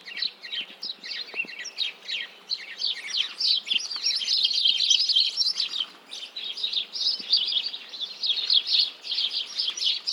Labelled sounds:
House Sparrow (Passer domesticus)
- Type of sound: song